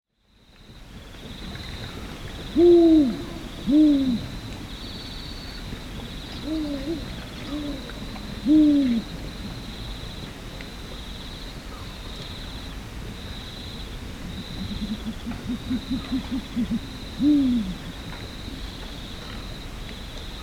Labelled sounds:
Spotted Eagle-Owl (Bubo africanus)
- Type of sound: song
- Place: Northern Tuli Game Reserve, Botswana
- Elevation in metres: 550
- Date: 2023-09-08 04:30